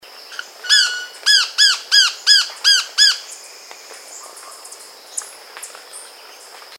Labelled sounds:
Club-winged Manakin (Machaeropterus deliciosus)
- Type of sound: call
- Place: Milpe, Pichincha, Ecuador
- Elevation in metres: 1150
- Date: 2004-10-17 07:50
- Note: Calls from a male at a lek